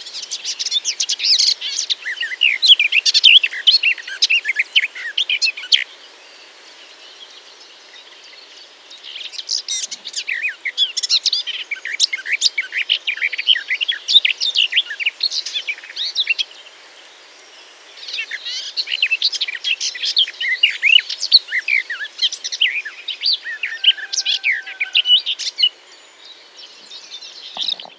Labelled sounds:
Garden Warbler (Sylvia borin)
- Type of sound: song